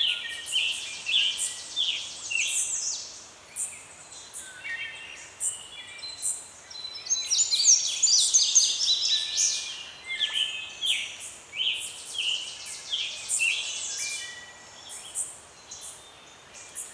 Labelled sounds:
Indigo Bunting (Passerina cyanea)
- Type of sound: song